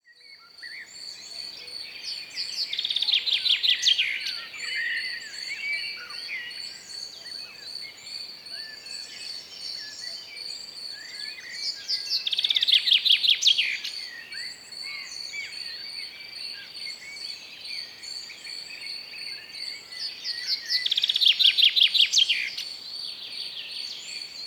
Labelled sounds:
Common Chaffinch (Fringilla coelebs)
- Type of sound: song
- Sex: male
- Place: Salgótarján, Salgótarján District, Nógrád County, Hungary
- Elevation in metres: 500
- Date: 2018-05-27 20:00